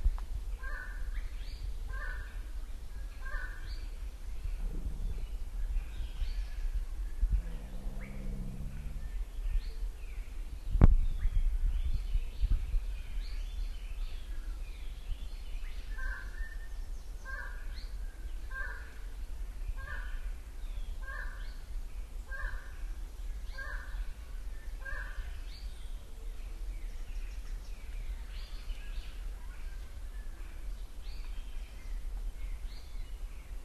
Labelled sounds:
Highland Tinamou (Nothocercus bonapartei)